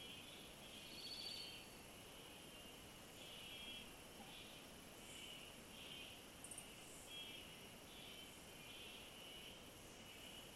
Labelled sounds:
Rufous Owl (Ninox rufa)
- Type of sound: begging call, hatchling or nestling
- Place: Atherton Tablelands Birdwatchers' Cabin (near Wondecla), Tablelands Regional, Queensland, Australia
- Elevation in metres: 1000
- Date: 2020-02-29 21:00